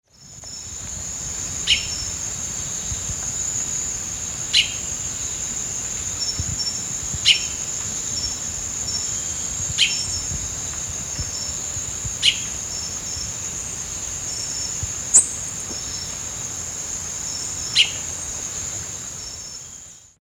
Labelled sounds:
Lemon-rumped Tanager (Ramphocelus icteronotus)
- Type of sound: call
- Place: AM Ecuador Esmeraldas: 23 road km NNW Alto Tambo, 2 km N main road
- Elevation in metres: 250
- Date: 2002-02-15